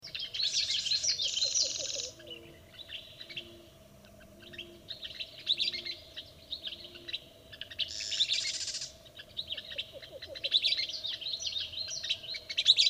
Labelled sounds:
Least Bittern (Ixobrychus exilis)
- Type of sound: song
- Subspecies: exilis
- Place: Zona de Restauración Laguna Grande, Baja California, Mexico
- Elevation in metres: 20
- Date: 2021-05-15 04:52
- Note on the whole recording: repeated boot-boot-boot from an area OK for Least Bittern; intervals shortened at 1:15 and 2:17